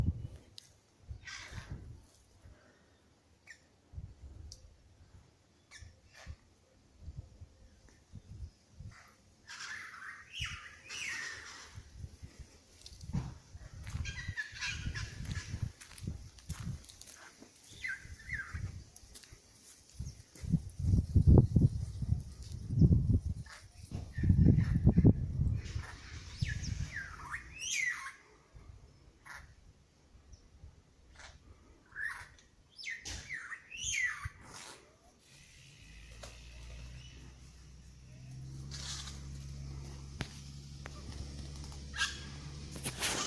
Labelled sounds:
Satin Bowerbird (Ptilonorhynchus violaceus)
- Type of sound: song
- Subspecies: violaceus
- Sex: male
- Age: juvenile
- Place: Faulconbridge, Blue Mountains City Council, New South Wales, Australia
- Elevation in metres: 480
- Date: 2018-11-07 14:00
- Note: Juvenile male birds have been seen and heard regularly, more often than adult males. Unsure about the time of recording. Recorded on a deck at the back of the house at the provided coordinates, about 5-10 m above ground. This is typical dry sclerophyll forest on a ridge with eucalypts and casuarinas dominating the canopy, in different areas. There are intermittent creeks (more like ponds along the creekline as of Nov 2018) at the valley bottoms east and west about 200 m away. My recording device is a smart phone, a Xiaomi Redmi Note 4X. Recorded to wav with Wave Editor and converted to mp3. Normalized in ocenaudio